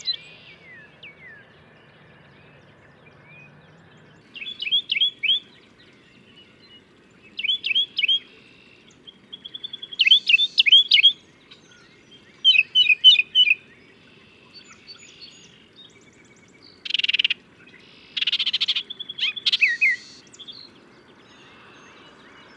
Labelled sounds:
Northern Mockingbird (Mimus polyglottos)